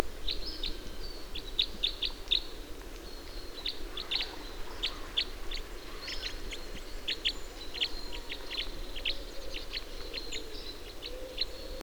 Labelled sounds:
Red Crossbill (Loxia curvirostra)
- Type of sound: flight call
- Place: Sachsendorf, Sachsen, Germany
- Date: 2017-08-13
- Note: type C